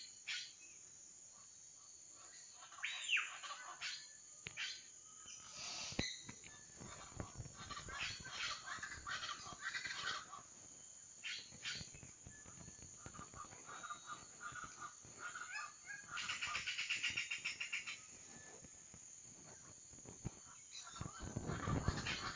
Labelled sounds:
Speckled Chachalaca (Ortalis guttata)
- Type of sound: song